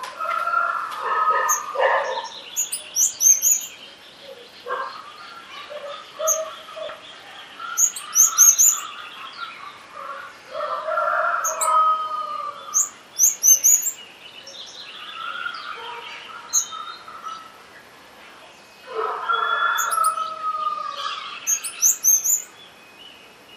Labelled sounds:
Crowned Slaty Flycatcher (Griseotyrannus aurantioatrocristatus)
- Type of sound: song